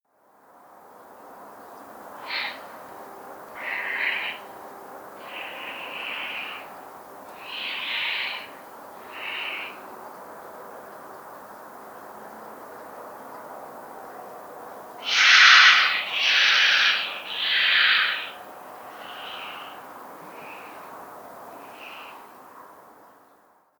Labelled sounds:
Grey Heron (Ardea cinerea)
- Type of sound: call, flight call, incredible scream
- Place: Arnhem, Arnhem, Gelderland, Netherlands
- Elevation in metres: 10
- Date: 2018-09-26 05:08
- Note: odd and frightfull scream